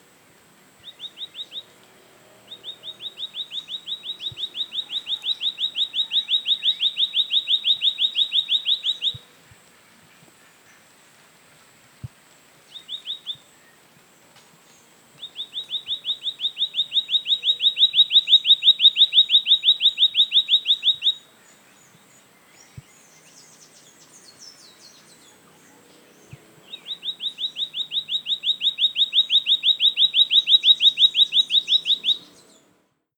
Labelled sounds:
Scrub Greenlet (Hylophilus flavipes)
- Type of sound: song
- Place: Mana Dulce, Cundinamarca, Colombia
- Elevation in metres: 380
- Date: 2020-03-21 17:00